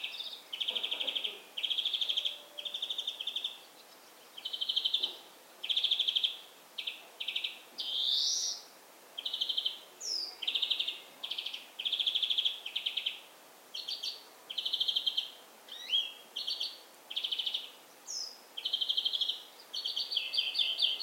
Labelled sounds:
European Greenfinch (Chloris chloris)
- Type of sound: song